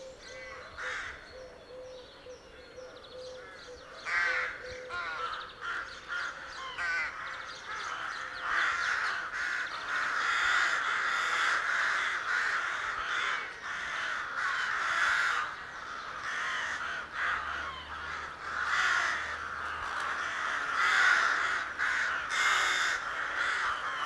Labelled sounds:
Rook (Corvus frugilegus)
- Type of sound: call